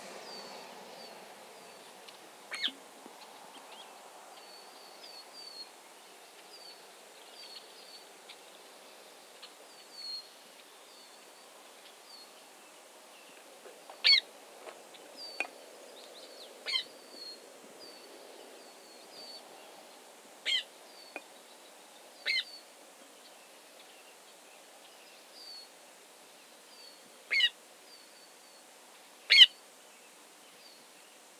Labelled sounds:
Virginia Rail (Rallus limicola)
- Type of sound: call